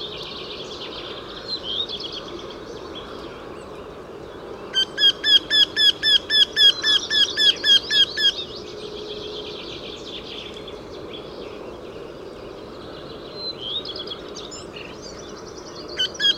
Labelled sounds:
Eurasian Wryneck (Jynx torquilla)
- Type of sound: song